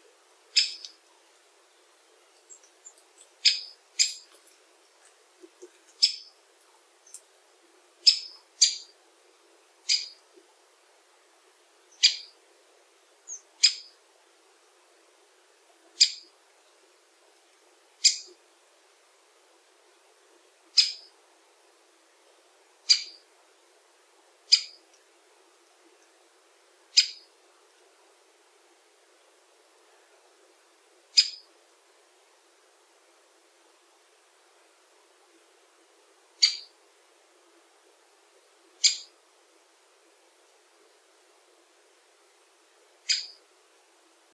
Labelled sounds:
Great Spotted Woodpecker (Dendrocopos major)
- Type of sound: alarm call